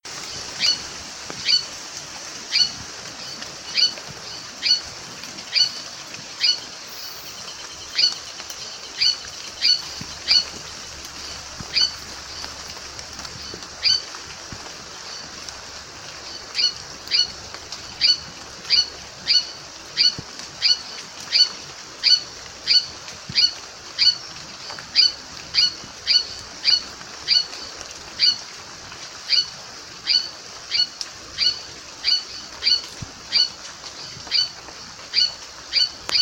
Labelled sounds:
Green Hermit (Phaethornis guy)
- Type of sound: song
- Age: adult
- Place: El Valle de Antón, Coclé Province, Panama
- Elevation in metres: 600
- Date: 2019-12-15 12:00
- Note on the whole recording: During a light rain